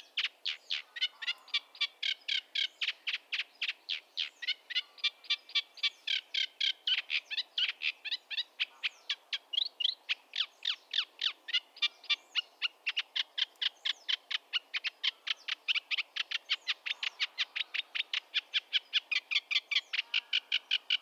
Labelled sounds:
Eurasian Reed Warbler (Acrocephalus scirpaceus)
- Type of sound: song